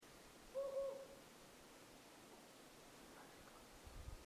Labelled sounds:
Himalayan Owl (Strix nivicolum)
- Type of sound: call
- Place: Pangolakha WLS, East Sikkim, Sikkim, India
- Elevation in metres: 2500
- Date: 2019-04-30 12:40